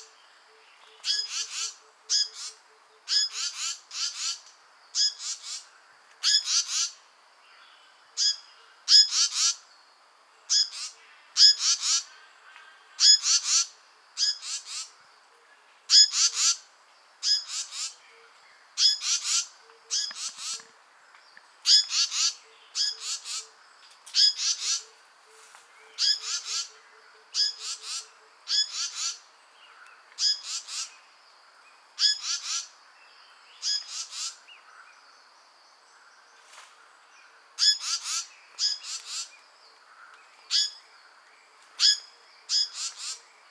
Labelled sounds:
Blue-mantled Crested Flycatcher (Trochocercus cyanomelas)
- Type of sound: song